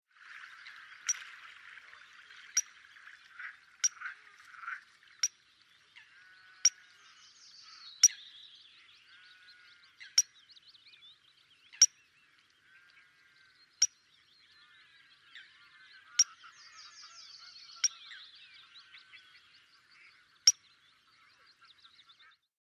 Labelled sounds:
Eurasian Coot (Fulica atra)
- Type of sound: call
- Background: (Achtergrond: Fitis)
- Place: De Biesbosch, Noord-Brabant, Netherlands
- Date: 2007-04-15 09:30